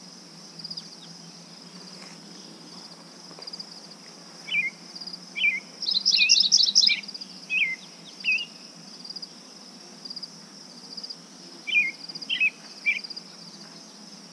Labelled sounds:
MacGillivray's Warbler (Geothlypis tolmiei)
- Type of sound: song